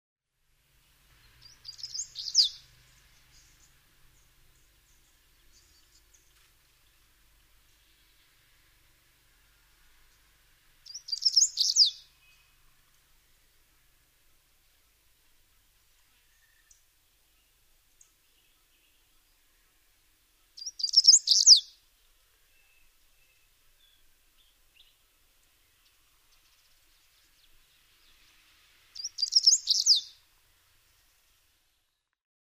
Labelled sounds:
Gosling's Bunting (Emberiza goslingi)